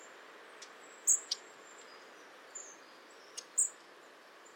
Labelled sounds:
Long-tailed Tit (Aegithalos caudatus)
- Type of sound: flight call
- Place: Arrondissement de Tournai-Mouscron (near Brunehaut), Hainaut, Région Wallonne, Belgium
- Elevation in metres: 40
- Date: 2022-02-23 14:39